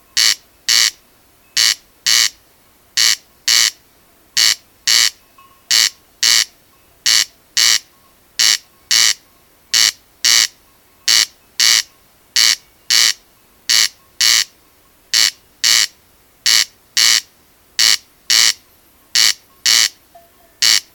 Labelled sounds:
Corn Crake (Crex crex)
- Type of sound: song